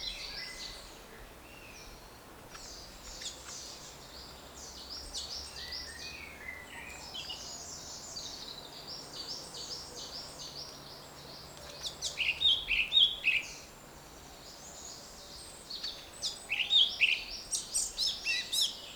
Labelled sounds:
Atlas Pied Flycatcher (Ficedula speculigera)